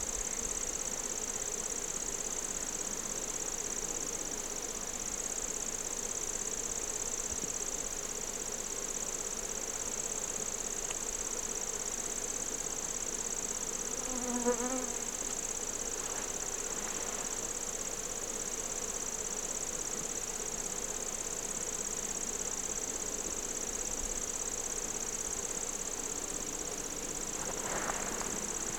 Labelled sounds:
Lanceolated Warbler (Locustella lanceolata)
- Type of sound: song